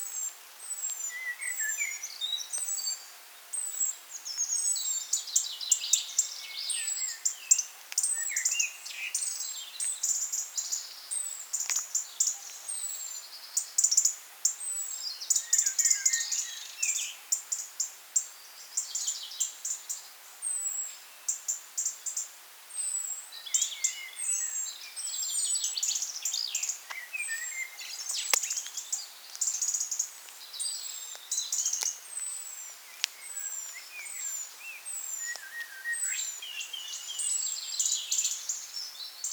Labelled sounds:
European Robin (Erithacus rubecula)
- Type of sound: call